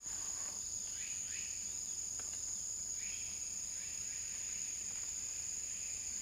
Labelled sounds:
White-winged Magpie (Urocissa whiteheadi)
- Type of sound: call
- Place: Nonggang Natural Reserve, Guangxi, China
- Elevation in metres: 420
- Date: 2023-08-04 10:00